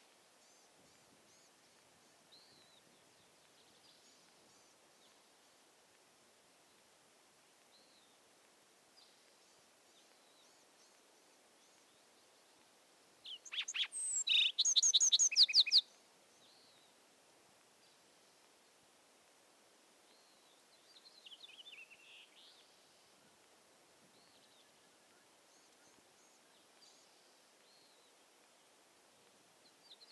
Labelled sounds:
Lark Sparrow (Chondestes grammacus)
- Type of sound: song